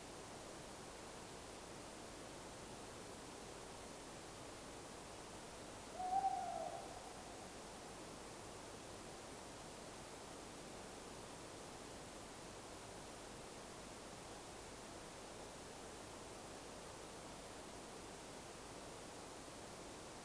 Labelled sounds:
Tawny Owl (Strix aluco)
- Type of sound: song